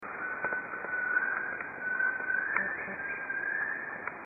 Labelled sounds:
Great Tinamou (Tinamus major)
- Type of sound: song
- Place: Ome Ecological Station, Purite River, Amazonas dep. 70 Km N of Leticia, Colombia
- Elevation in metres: 110
- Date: 2009-07-01